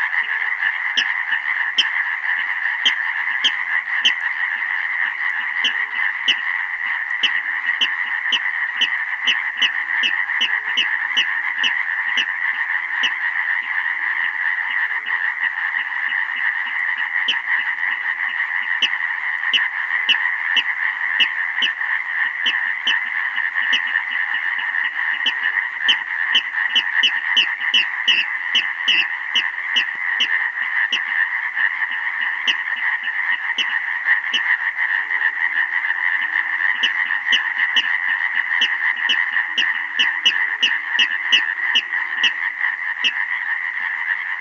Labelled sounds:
Water Rail (Rallus aquaticus)
- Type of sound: song